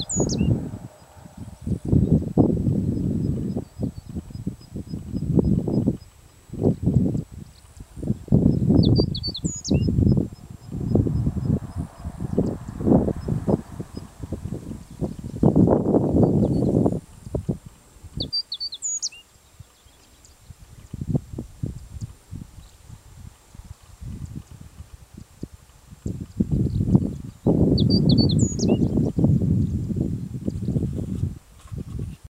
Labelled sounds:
Japanese Reed Bunting (Emberiza yessoensis)
- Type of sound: song